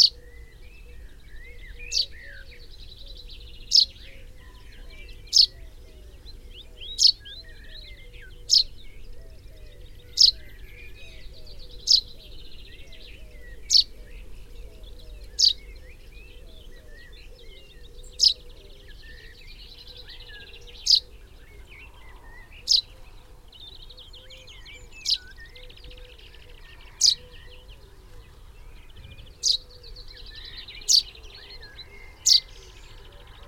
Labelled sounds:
Common Chaffinch (Fringilla coelebs)